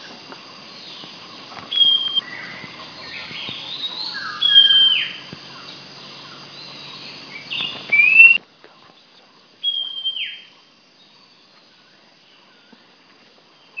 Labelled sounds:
Streaked Wren-Babbler (Gypsophila brevicaudata)
- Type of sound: song
- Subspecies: brevicaudata
- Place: Chiang Dao, Chiang Dao District, Chiang Mai, Thailand
- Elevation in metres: 500
- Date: 2014-07-23 06:55